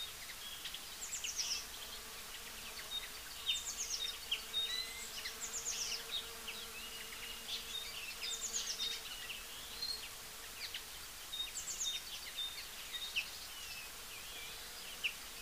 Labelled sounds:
Common Linnet (Linaria cannabina)